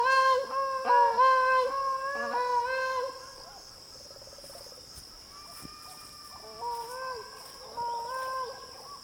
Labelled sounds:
Grey Crowned Crane (Balearica regulorum)
- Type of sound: song
- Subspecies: gibbericeps
- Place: Bigodi Swamp, southeast of Kibale NP, Bunyoro, Uganda
- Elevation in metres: 1200
- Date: 2023-07-03 09:30